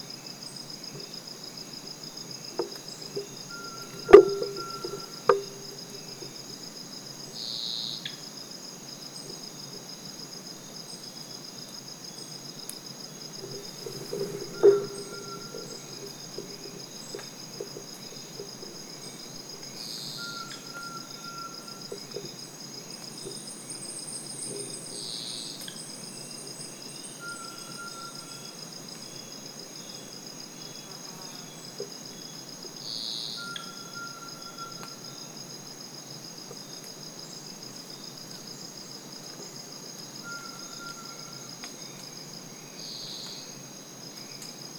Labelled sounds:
White-crowned Manakin (Pseudopipra pipra)
- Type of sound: lekking
- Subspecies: cephaleucos
- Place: Porto Seguro, Bahia, Brazil
- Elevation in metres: 80
- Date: 2014-09-20 07:00